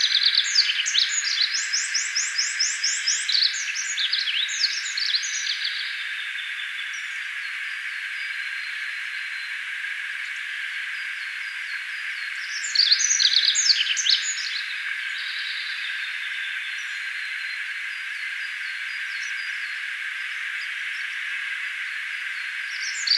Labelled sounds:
Olive-backed Pipit (Anthus hodgsoni)
- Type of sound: song